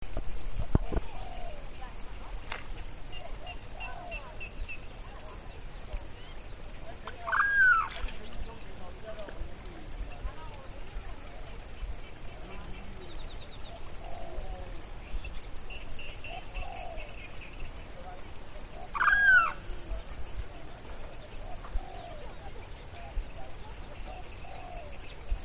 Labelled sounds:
Sarus Crane (Antigone antigone)
- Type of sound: call
- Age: adult
- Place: Wakema (near Shwelaung), Myaungmya, Ayeyarwady, Myanmar
- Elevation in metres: 0
- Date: 2023-01-25 17:00